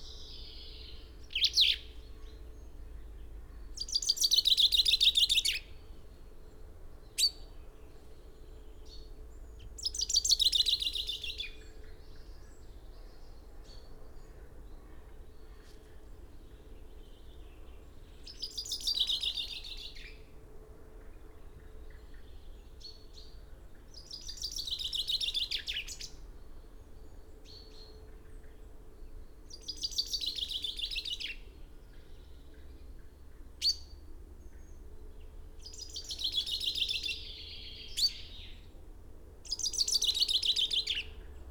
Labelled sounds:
Common Chaffinch (Fringilla coelebs)